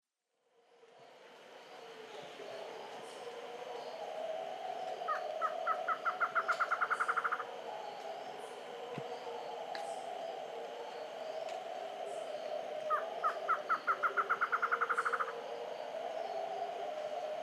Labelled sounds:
Natterer's Slaty Antshrike (Thamnophilus stictocephalus)
- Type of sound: song
- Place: Carajás, Aguas Claras area, Pará, Brazil
- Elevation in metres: 320
- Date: 2015-07-14 17:30